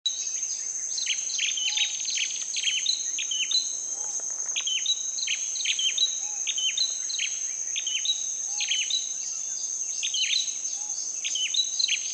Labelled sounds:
Ashy Tailorbird (Orthotomus ruficeps)
- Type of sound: song
- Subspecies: concinnus
- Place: Siberut Utara, Kabupaten Kepulauan Mentawai, Sumatera Barat, Indonesia
- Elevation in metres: 30
- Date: 2018-07-01 07:00